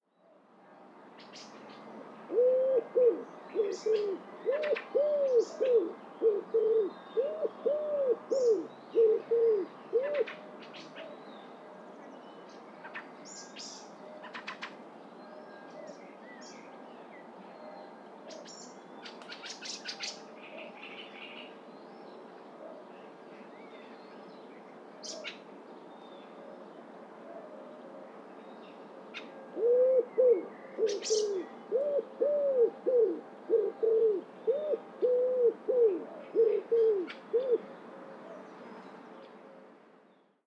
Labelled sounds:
Common Wood Pigeon (Columba palumbus)
- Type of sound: song
- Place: Tychy, Tychy, śląskie, Poland
- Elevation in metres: 260
- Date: 2019-06-09 06:34